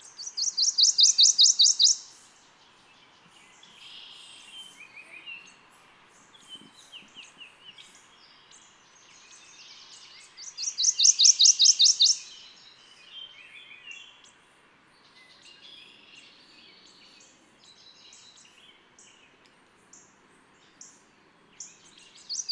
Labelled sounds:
Prothonotary Warbler (Protonotaria citrea)